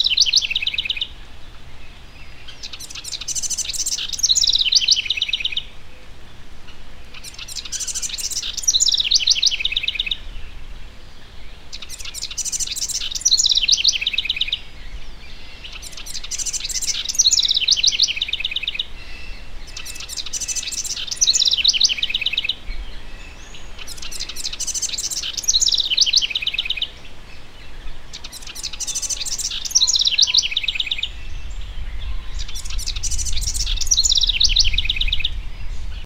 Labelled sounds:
House Wren (Troglodytes aedon)
- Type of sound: song